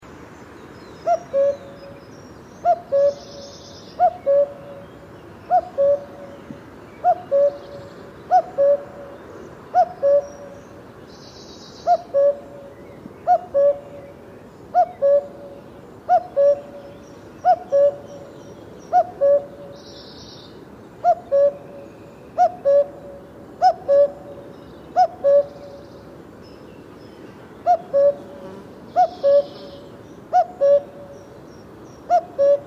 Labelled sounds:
Common Cuckoo (Cuculus canorus)
- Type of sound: song
- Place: Port del Bruc, Anoia, Catalonia, Spain
- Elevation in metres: 650
- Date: 2016-05-26 09:59